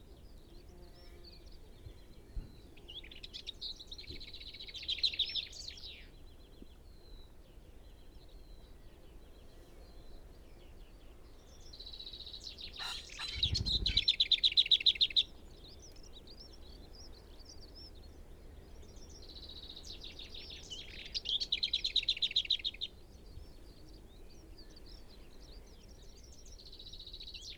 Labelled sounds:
Lesser Whitethroat (Curruca curruca)
- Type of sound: song
- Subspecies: curruca
- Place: Ryedale District (near West Lutton), North Yorkshire, England, United Kingdom
- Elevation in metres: 100
- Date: 2021-05-11 07:48